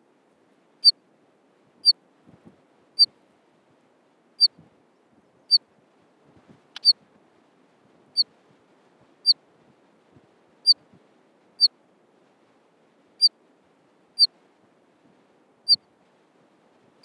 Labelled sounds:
Northern Wheatear (Oenanthe oenanthe)
- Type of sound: call